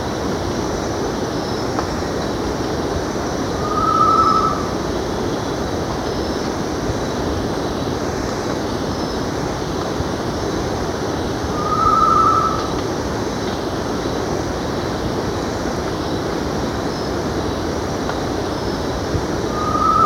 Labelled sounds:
Grey Tinamou (Tinamus tao)
- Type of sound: female song